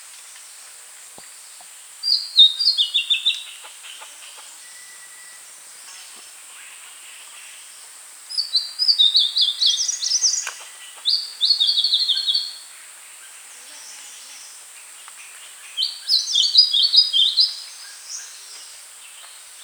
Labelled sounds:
White-spectacled Warbler (Phylloscopus intermedius)
- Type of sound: song, subsong
- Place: Doi Lang West Slope, Doi Pha Hom Pok National Park, Fang, Chiang Mai, Thailand
- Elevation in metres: 1700
- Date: 2022-02-24 08:00